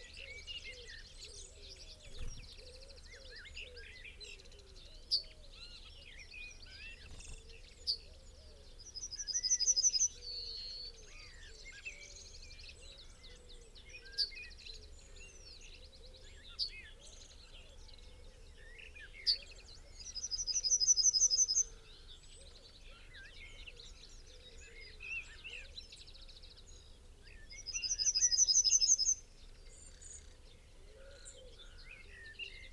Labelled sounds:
Yellowhammer (Emberiza citrinella)
- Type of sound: song